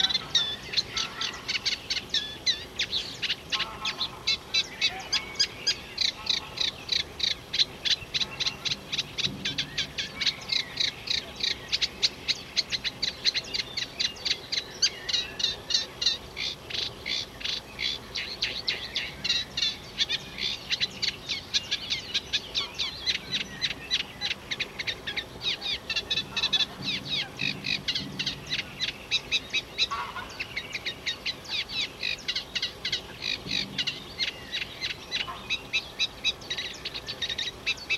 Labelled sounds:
Eurasian Reed Warbler (Acrocephalus scirpaceus)
- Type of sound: song